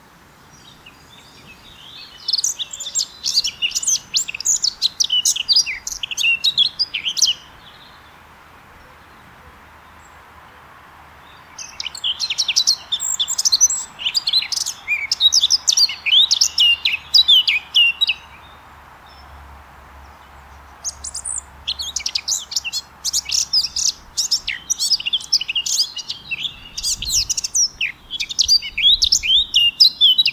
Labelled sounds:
Eurasian Blackcap (Sylvia atricapilla)
- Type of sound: song
- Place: Laakdal, Antwerpen, Vlaanderen, Belgium
- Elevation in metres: 30
- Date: 2017-04-22 11:50